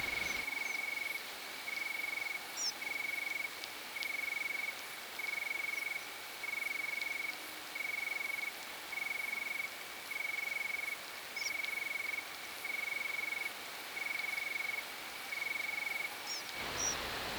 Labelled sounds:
European Pied Flycatcher (Ficedula hypoleuca)
- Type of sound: nocturnal flight call
- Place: Davron, Yvelines, Île-de-France, France
- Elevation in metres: 110
- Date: 2021-08-25 03:00